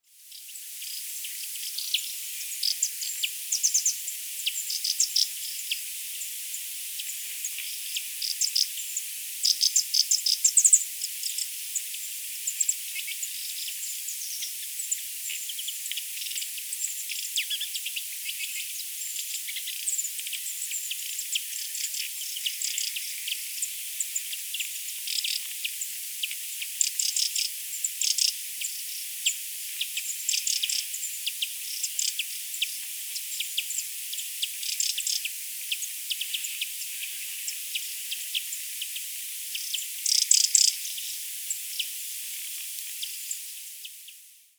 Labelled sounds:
Black-throated Bushtit (Aegithalos concinnus)
- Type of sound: song
- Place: Mount Victoria, Myanmar
- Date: 2003-12-27